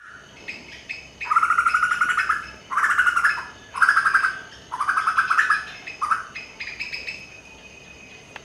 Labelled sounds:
Asian Koel (Eudynamys scolopaceus)
- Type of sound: alarm call
- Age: juvenile
- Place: Kegalle, Kegalle, Sabaragamuwa Province, Sri Lanka
- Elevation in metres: 180
- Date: 2016-03-06 07:00
- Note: It was a frighten juvenile. It was chased away by some crows